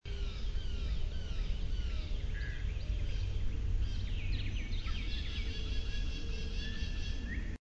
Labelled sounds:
Yellow-breasted Chat (Icteria virens)
- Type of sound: call
- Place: Baker County, Georgia, United States
- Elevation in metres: 60
- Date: 2017-06-02 08:30
- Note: Recorded autonomously in a closed canopy longleaf pine plantation surrounded by mature longleaf savanna